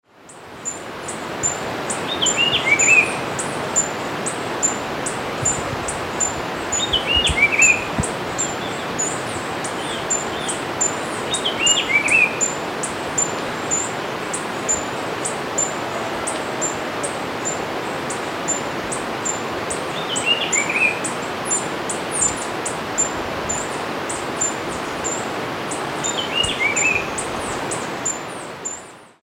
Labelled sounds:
Black-billed Peppershrike (Cyclarhis nigrirostris)
- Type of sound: song
- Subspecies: atrirostris
- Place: Carchi: Maldonado road, Ecuador
- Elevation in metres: 1550
- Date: 2002-02-02 07:05